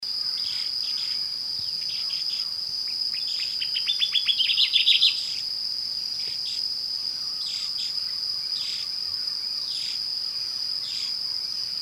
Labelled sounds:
Two-banded Warbler (Myiothlypis bivittata)
- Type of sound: duet, song
- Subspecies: argentinae
- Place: Salta: Pacha K'Anchay, entrance road to PN El Rey, Argentina
- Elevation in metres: 830
- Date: 2019-01-27 07:38